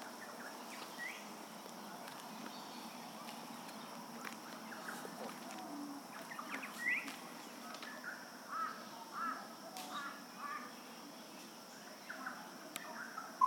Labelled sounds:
Silver-backed Butcherbird (Cracticus argenteus)